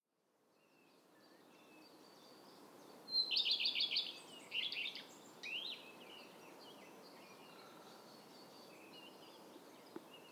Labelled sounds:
Common Redstart (Phoenicurus phoenicurus)
- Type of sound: song
- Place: Niehorster Heide (near Gütersloh), Detmold, Nordrhein-Westfalen, Germany
- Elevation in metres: 80
- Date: 2021-04-17 07:30